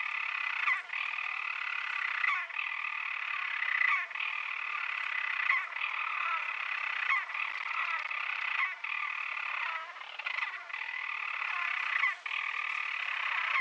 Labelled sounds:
European Storm Petrel (Hydrobates pelagicus)